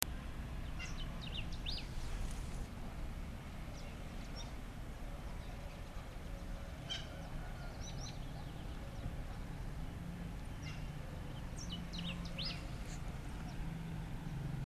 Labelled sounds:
Golden-billed Saltator (Saltator aurantiirostris)
- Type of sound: song
- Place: Urubamba, Cuzco, Peru
- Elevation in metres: 2885